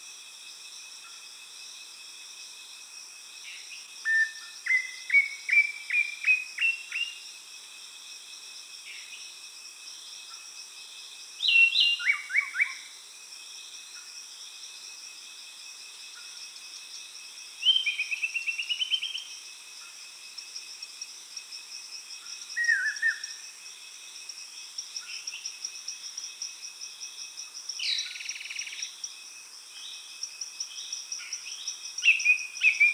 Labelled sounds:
Lawrence's Thrush (Turdus lawrencii)
- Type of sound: song